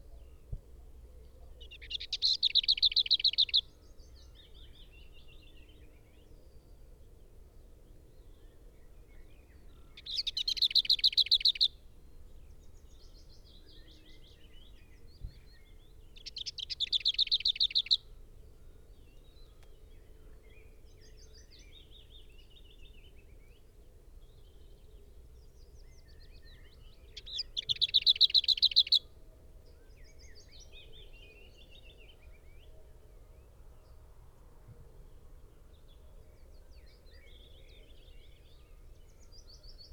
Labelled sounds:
Lesser Whitethroat (Curruca curruca)
- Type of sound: song